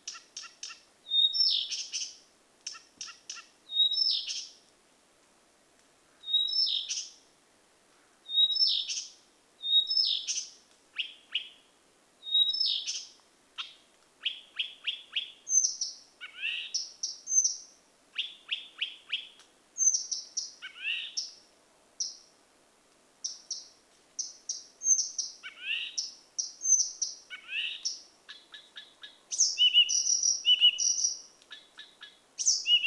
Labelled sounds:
Blyth's Reed Warbler (Acrocephalus dumetorum)